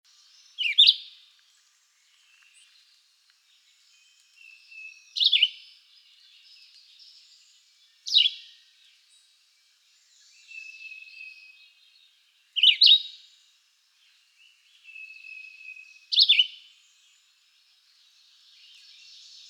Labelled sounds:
Red-eyed Vireo (Vireo olivaceus)
- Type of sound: song
- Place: Koomer Ridge Campground, Daniel Boone NF, Kentucky, United States
- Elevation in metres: 380
- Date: 2023-05-13 06:41